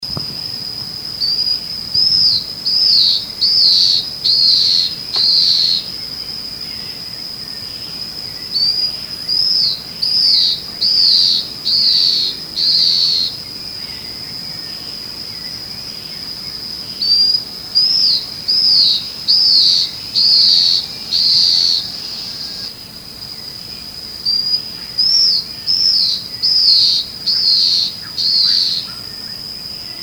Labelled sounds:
Scaled Antbird (Drymophila squamata)
- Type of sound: song
- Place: Condomínio Morada da Praia, Praia de Boracéia, Bertioga, São Paulo, Brazil
- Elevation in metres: 8